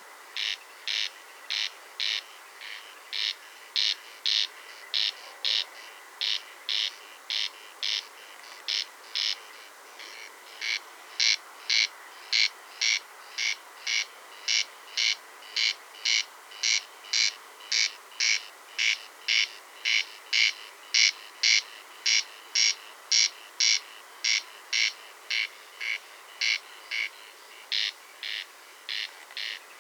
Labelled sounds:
Corn Crake (Crex crex)
- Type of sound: song